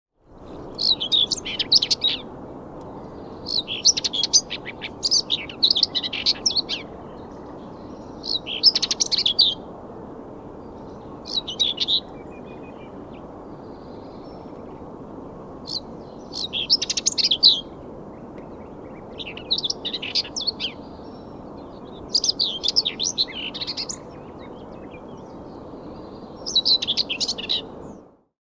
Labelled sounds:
Common Whitethroat (Sylvia communis)
- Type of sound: song
- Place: Kirschgartshausen, Mannheim, Germany
- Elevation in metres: 98
- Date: 2010-04-25 08:30